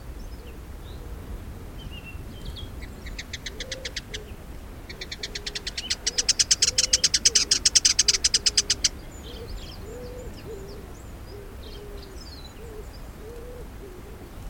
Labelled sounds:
Sardinian Warbler (Curruca melanocephala)
- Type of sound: call
- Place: Derrynafinnia, County Cork, Ireland
- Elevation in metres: 10
- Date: 2021-04-22 6:23
- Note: Calls from a spring vagrant - 4th Irish record. Recorded passively with an audiomoth